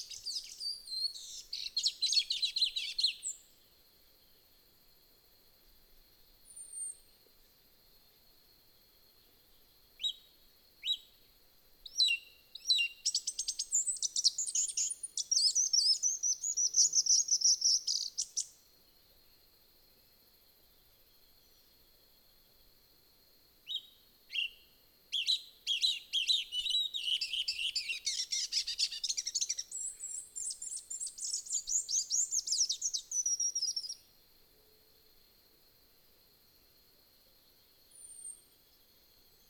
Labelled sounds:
Yellow-legged Thrush (Turdus flavipes)
- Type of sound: song